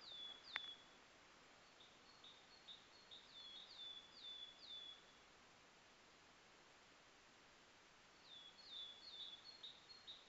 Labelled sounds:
Willow Tit (Poecile montanus)
- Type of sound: song